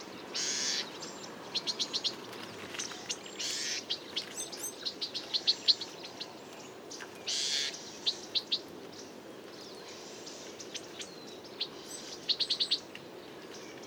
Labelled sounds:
Bewick's Wren (Thryomanes bewickii)
- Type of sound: call